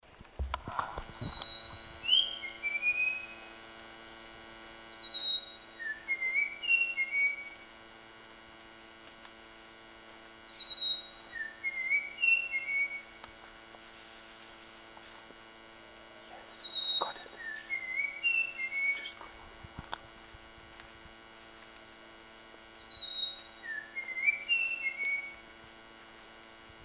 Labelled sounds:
Papuan Logrunner (Orthonyx novaeguineae)
- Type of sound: song
- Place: 'Ambua Lodge', Southern Highlands, Papua New Guinea
- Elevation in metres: 2300
- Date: 2009-08-03 16:50
- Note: I think it was the male singing - a pair foraging